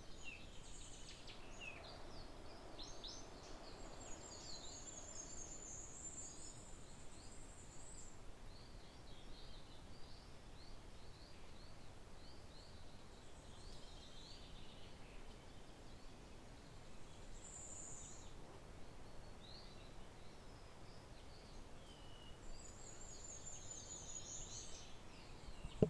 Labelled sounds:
Goldcrest (Regulus regulus)
- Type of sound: song